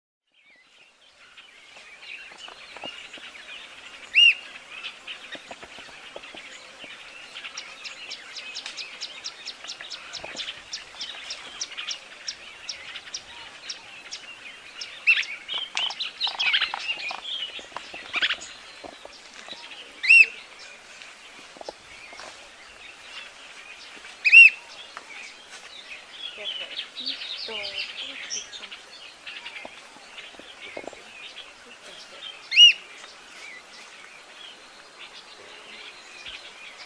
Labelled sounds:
Nutting's Flycatcher (Myiarchus nuttingi)
- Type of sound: call
- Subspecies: flavidior
- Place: El Salvador Loma El Barquito (La Union), El Salvador
- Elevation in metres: 50
- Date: 2008-02-10